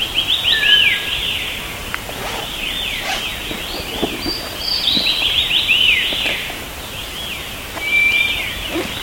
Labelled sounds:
White's Thrush (Zoothera aurea)
- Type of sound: song
- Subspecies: dauma
- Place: Ren’ai Township, Nantou County, Taiwan Province, Taiwan
- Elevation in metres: 2200
- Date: 2015-08-15 05:00
- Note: Should be a breeding individual here. In the same day, a female adult with brooding patch was banded